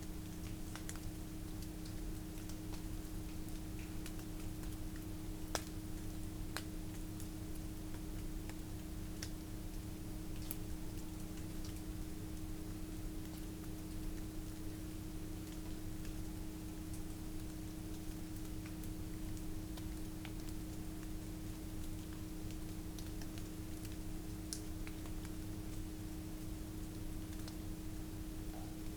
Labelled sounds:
Tawny Owl (Strix aluco)
- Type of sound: call